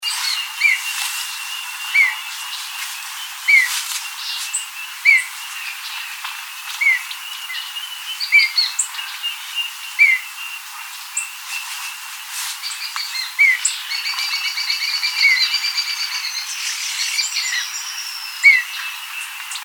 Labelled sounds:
Santa Marta Bush Tyrant (Myiotheretes pernix)
- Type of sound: song?
- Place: RNA El Dorado, Sierra de Santa Marta, Magdalena, Colombia
- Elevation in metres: 2550
- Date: 2007-02-09 06:19
- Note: Response to playback. Human voices filtered out